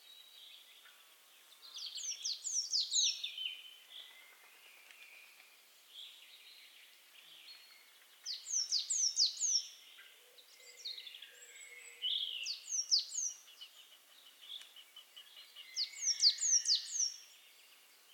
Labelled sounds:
Coal Tit (Periparus ater)
- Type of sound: song